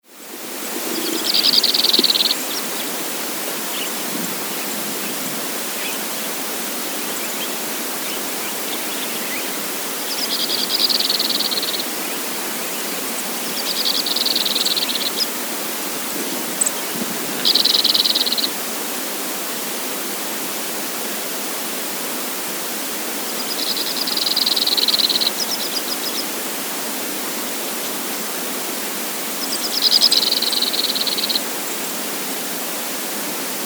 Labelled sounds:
Bright-rumped Yellow Finch (Sicalis uropigyalis)
- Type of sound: song
- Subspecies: uropigyalis
- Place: Salta: Salar de Rincón, Argentina
- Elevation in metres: 3740
- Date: 2007-04-20 06:30
- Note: Edge of salt lake